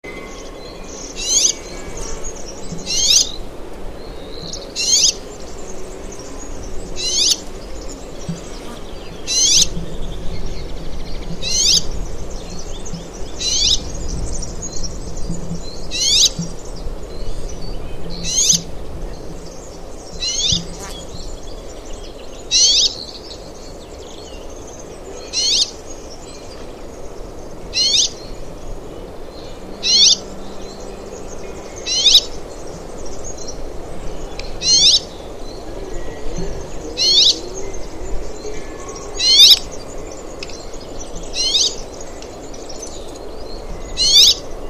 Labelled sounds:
Rock Sparrow (Petronia petronia)
- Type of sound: song
- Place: Spezzano Piccolo, Cosenza, Calabria, Italy
- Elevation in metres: 1300
- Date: 2015-06-30 14:30